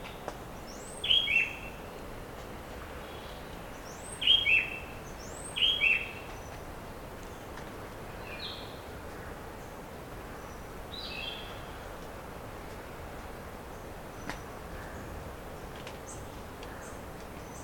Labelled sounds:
Grey-breasted Wood Wren (Henicorhina leucophrys)